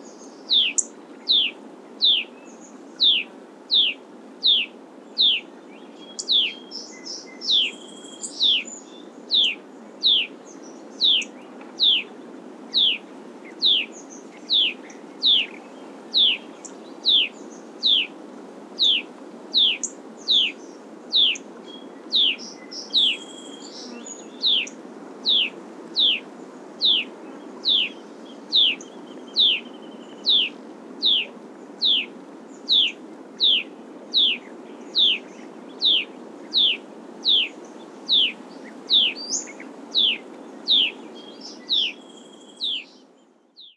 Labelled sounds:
Hutton's Vireo (Vireo huttoni)
- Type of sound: song